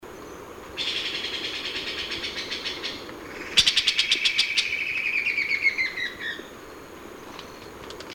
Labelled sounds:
Plain-brown Woodcreeper (Dendrocincla fuliginosa)
- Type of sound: song
- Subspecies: ridgwayi
- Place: Esmeraldas: 7 km WNW Lita, Ecuador
- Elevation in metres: 1000
- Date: 1992-08-19